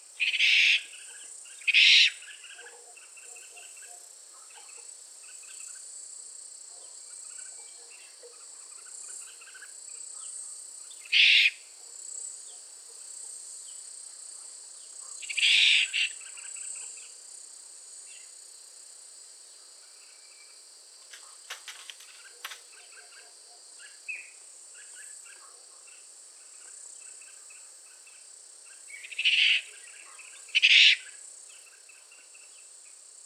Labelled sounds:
Brown Fish Owl (Ketupa zeylonensis)
- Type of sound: Distraction display / agitation calls